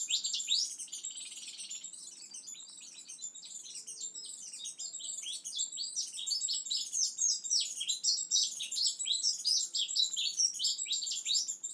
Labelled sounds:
Citrine Warbler (Myiothlypis luteoviridis)